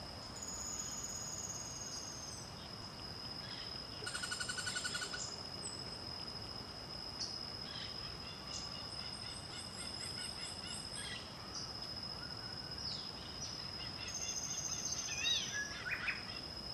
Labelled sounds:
White-wedged Piculet (Picumnus albosquamatus)
- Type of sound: song
- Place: Trilha do tamanduá - Parque Estadual Altamiro de Moura Pacheco, Goianápolis - Goiás, Brazil
- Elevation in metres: 800
- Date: 2024-02-22 7:36